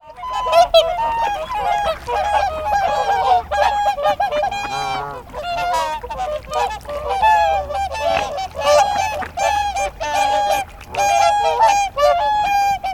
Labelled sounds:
Whooper Swan (Cygnus cygnus)
- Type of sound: call, song
- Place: Hamretjern, Bergen, Vestland, Norway
- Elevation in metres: 50
- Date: 2021-02-07 12:30
- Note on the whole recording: 73 Whooper Swans in a pretty small lake/pond